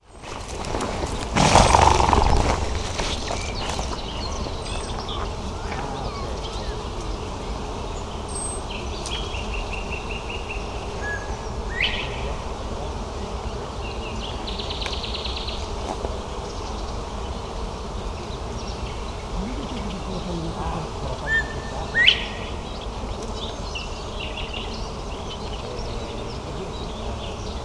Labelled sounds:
Northern Bobwhite (Colinus virginianus)
- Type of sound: song
- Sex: male
- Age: adult
- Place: Lonate Pozzolo, Provincia di Varese, Lombardia, Italy
- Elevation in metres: 190
- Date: 2021-05-16 10:24
- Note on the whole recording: A few meters away a bird taking off